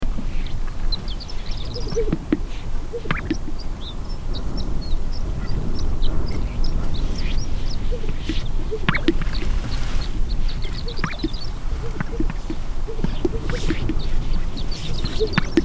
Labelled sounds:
Sage Grouse (Centrocercus urophasianus)
- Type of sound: song
- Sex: male
- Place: Grouse lek, Jackson County, Colorado, United States
- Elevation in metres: 2600
- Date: 2015-04-25 05:26